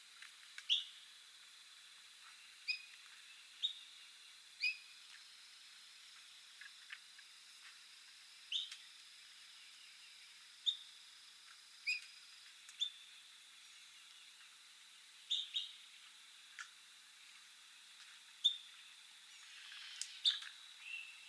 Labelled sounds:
Blue-grey Gnatcatcher (Polioptila caerulea)